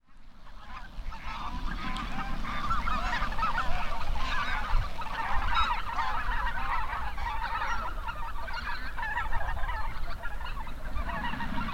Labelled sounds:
Greater White-fronted Goose (Anser albifrons)
- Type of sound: call
- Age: adult
- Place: Bridgend, Argyll and Bute Council, Scotland, United Kingdom
- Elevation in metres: 90
- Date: 2022-12-11 10:30
- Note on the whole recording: These calls are from Greenland White-fronted Geese. I'm not aware of any differences in the voice of this subspecies, compared to European White-fronted Geese, but there are several minor plumage and bill colour differences between the two. I don't think that anyone would disagree that, in terms of appearance, Greenland White-fronted Goose, with its orange bill (pink in European) and more swarthy plumage, is the more striking subspecies. This recording was made on the Scottish island of Islay. The birds were disturbed by the curse of today's post-covid world, that is, dog-walkers. White-fronted goose has a more 'musical' voice than, especially, Greylag goose. A key component in the call is a double note that, to my mind, vaguely recalls the bugle-like toots of Whooper Swans. Whatever it sounds like to you, it is a pleasant and a (surprisingly?) high-pitched call for a bird as large as a goose. You can discern the double-note in various parts of the clip (sounds like a creaky 'wick-wick'), from 0:07. A Robin can he heard singing in the second half of the clip